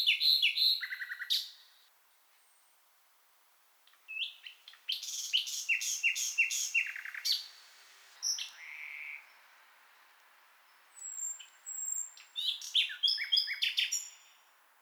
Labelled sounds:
Common Nightingale (Luscinia megarhynchos)
- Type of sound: song